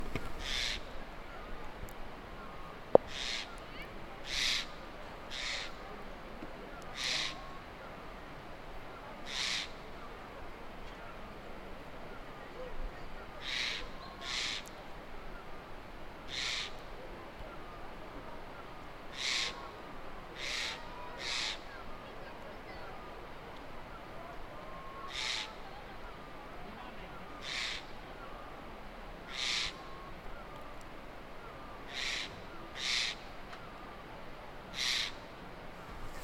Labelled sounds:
Black-headed Jay (Garrulus lanceolatus)
- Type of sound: call
- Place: Munsyari, Pithoragarh, Uttarakhand, India
- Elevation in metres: 2200
- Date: 2019-03-14 17:00
- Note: Altitude 2200 meters asl Habitat - Village Road along side forest fringe, cultivated and fallow fields Weather - Dark overcast, with light drizzle. Bird was seen and heard on a tree further away , it then flew close by. The observation was from almost directly under the bird location about 15 meters above on a bare walnut tree Bird was observed to be calling and at the same time trying to feed on buds or something around in and around the buds of a Walnut tree